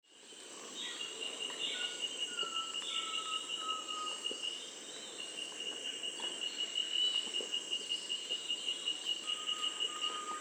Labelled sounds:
Green-tailed Bristlebill (Bleda eximius)
- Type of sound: song
- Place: Ankasa NR, Ghana
- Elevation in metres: 100
- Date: 2017-11-08 10:57